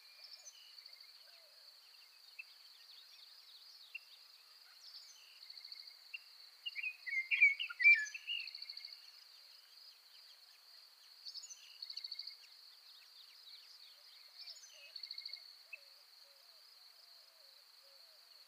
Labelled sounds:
Scott's Oriole (Icterus parisorum)
- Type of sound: song